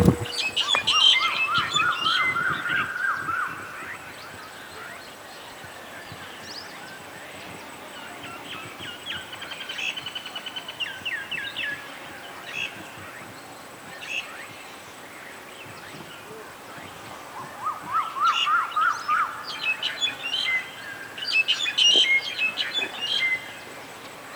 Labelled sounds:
Black-collared Starling (Gracupica nigricollis)
- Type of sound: call, song
- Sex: female, male
- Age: adult
- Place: Khuang Pao, Chom Thong District, Chiang Mai, Thailand
- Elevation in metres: 300
- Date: 2024-02-27 16:00